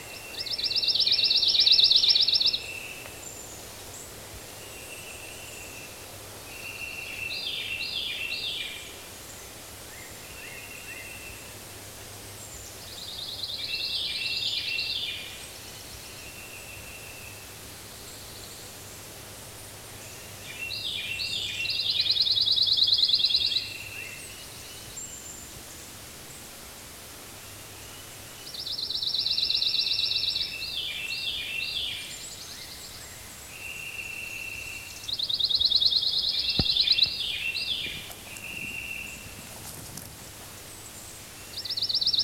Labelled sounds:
Pine Warbler (Setophaga pinus)
- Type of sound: song